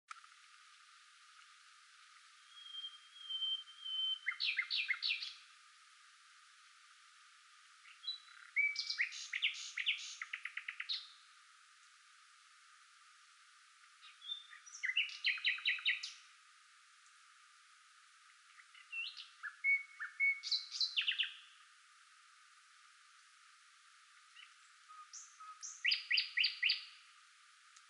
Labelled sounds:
Common Nightingale (Luscinia megarhynchos)
- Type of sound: song
- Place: Bielsk Podlaski (near Mokre), bielski, podlaskie, Poland
- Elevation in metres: 160
- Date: 2016-06-06 00:00